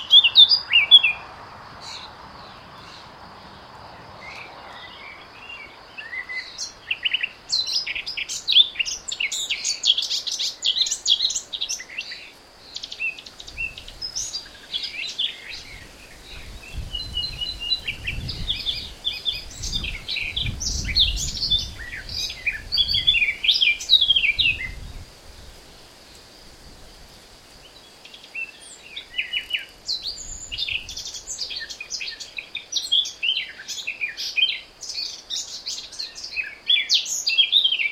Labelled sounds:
Eurasian Blackcap (Sylvia atricapilla)
- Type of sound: song